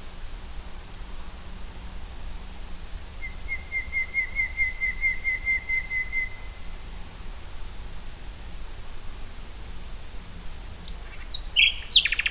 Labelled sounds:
Common Nightingale (Luscinia megarhynchos)
- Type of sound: song